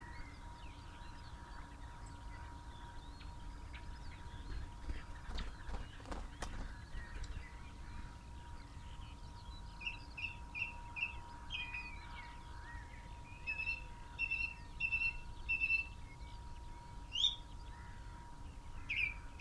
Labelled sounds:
Song Thrush (Turdus philomelos)
- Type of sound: song
- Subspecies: clarkei
- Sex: male
- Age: adult
- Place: Ryedale District, (near Helperthorpe), North Yorkshire, England, United Kingdom
- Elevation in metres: 80
- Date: 2020-03-30 05:48
- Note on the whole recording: Song thrush song ... pre-amped mics in a SASS to LS 14 ... not filtered ... background noise ... taken from extended recording